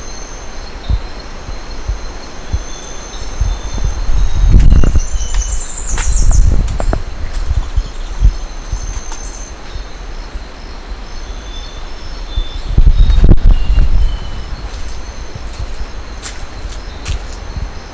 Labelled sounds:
Northern Nightingale-Wren (Microcerculus philomela)